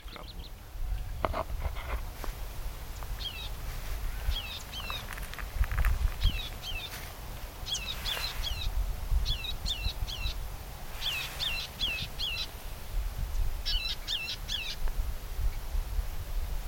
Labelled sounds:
Palestine Sunbird (Cinnyris osea)
- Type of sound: call
- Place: Hazeva, Israel
- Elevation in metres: -130
- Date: 2020-01-30 07:00